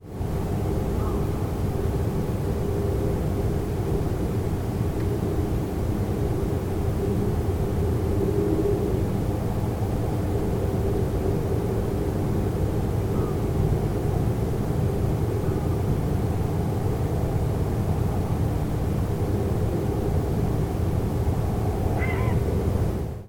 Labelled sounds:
Eurasian Bittern (Botaurus stellaris)
- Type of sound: nocturnal flight call
- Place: Kisa Kulla (near Kisa), Kinda Municipality, Östergötlands län, Sweden
- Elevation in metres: 130
- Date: 2020-04-11 00:30